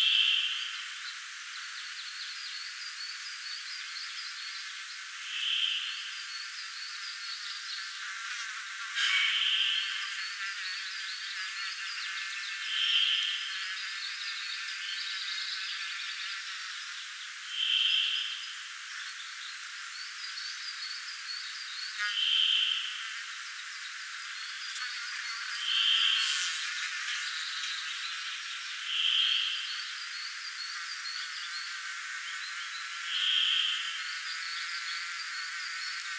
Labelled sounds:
Brambling (Fringilla montifringilla)
- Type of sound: call